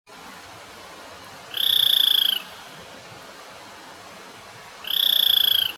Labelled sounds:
Pale-bellied Tapaculo (Scytalopus griseicollis)
- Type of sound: call
- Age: adult
- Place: Guasca, Cundinamarca, Colombia
- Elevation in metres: 2900
- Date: 2019-05-19 09:00
- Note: Especie registrada en borde de bosque nativo 2900m